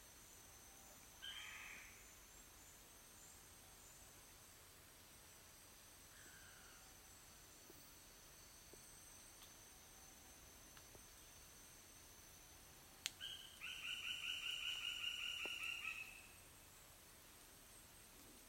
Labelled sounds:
Lineated Woodpecker (Dryocopus lineatus)
- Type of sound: call
- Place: Limbo Plot, Pipeline Road, Panama
- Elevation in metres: 160
- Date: 2021-05-04 11:00